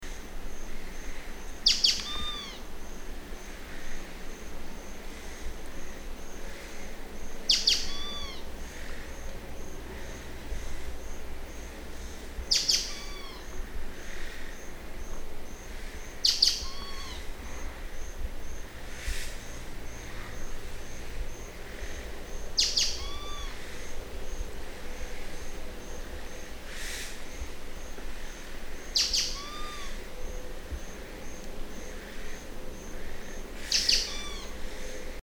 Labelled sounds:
Elegant Woodcreeper (Xiphorhynchus elegans)
- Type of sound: song
- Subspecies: elegans
- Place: Comodoro, State of Mato Grosso, Brazil
- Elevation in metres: 550
- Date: 2019-03-14 18:30